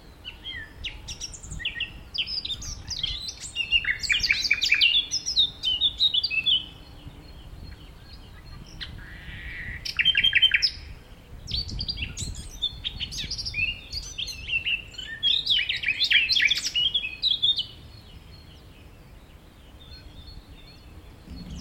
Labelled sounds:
Eurasian Blackcap (Sylvia atricapilla)
- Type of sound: song